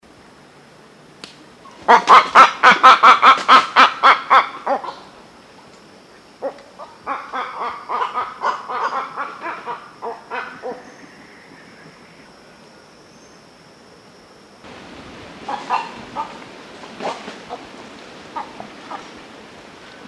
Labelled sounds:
Boat-billed Heron (Cochlearius cochlearius)
- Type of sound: alarm call, call
- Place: Rio Pixaim, Poconé, Mato Grosso, Brazil
- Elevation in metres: 120
- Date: 2004-07-10 10:30
- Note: DCB 477-11